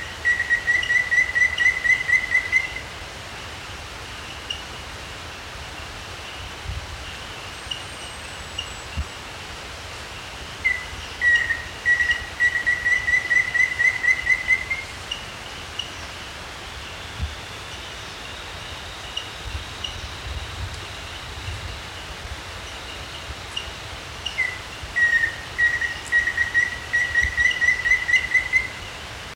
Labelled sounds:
Chestnut-naped Antpitta (Grallaria nuchalis)
- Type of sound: song